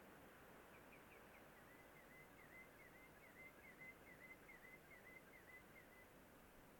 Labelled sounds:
Common Greenshank (Tringa nebularia)
- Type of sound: call
- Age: adult
- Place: Kinloch, Isle of Rum, Scotland, United Kingdom
- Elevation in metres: 10
- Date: 2021-04-01 01:57